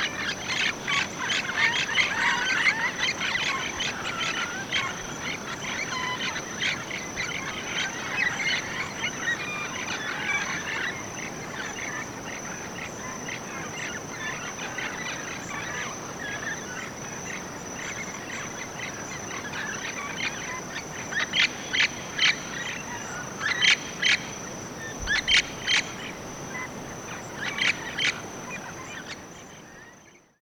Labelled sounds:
Orange-winged Amazon (Amazona amazonica)
- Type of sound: flight call